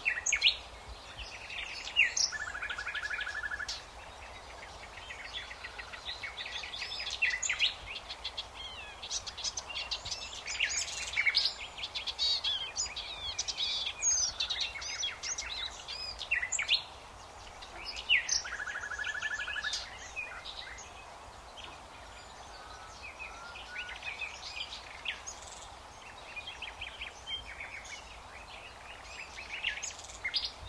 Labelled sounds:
Common Nightingale (Luscinia megarhynchos)
- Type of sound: song